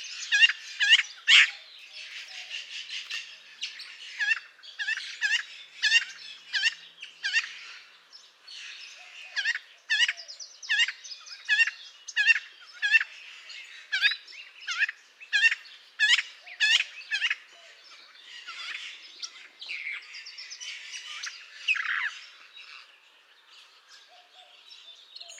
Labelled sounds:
White-fronted Amazon (Amazona albifrons)
- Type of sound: call